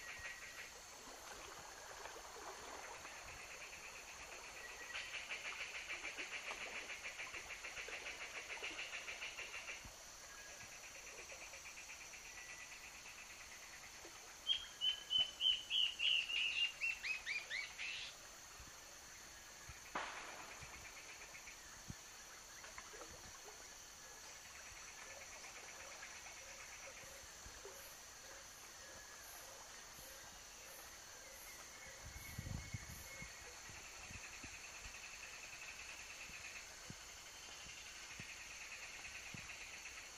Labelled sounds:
Peruvian Warbling Antbird (Hypocnemis peruviana)